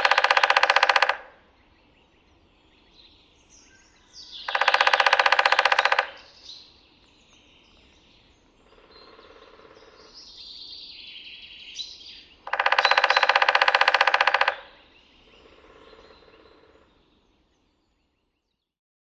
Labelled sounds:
Lesser Spotted Woodpecker (Dryobates minor)
- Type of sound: drumming